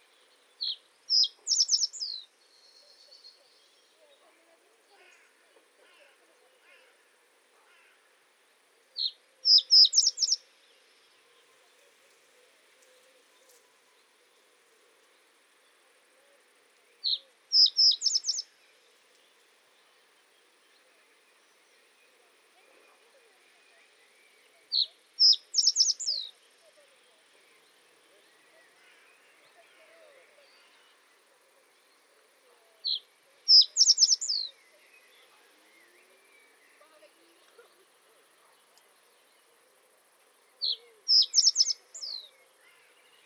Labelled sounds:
Common Reed Bunting (Emberiza schoeniclus)
- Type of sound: song